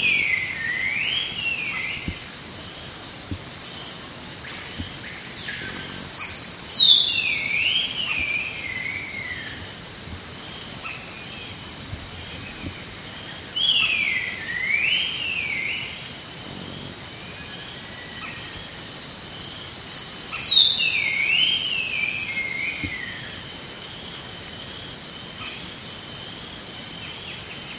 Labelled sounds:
Red-and-black Grosbeak (Periporphyrus erythromelas)
- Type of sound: song